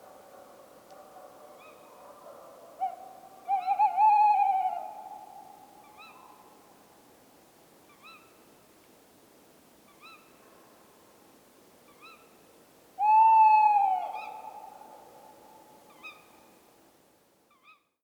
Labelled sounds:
Tawny Owl (Strix aluco)